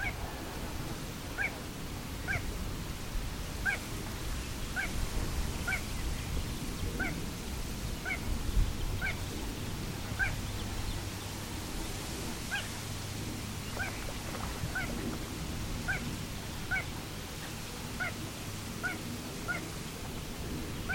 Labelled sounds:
Little Crake (Zapornia parva)
- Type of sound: song